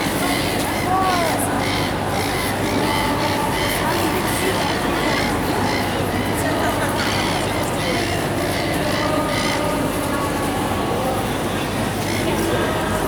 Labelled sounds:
Silver Gull (Chroicocephalus novaehollandiae)
- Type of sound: call